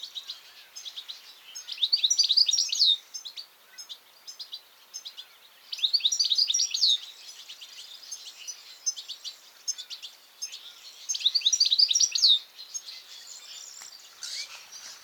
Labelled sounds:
European Goldfinch (Carduelis carduelis)